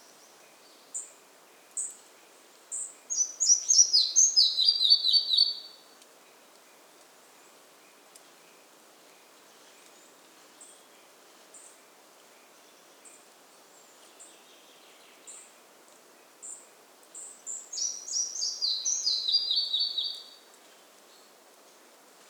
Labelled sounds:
Red-breasted Flycatcher (Ficedula parva)
- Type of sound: song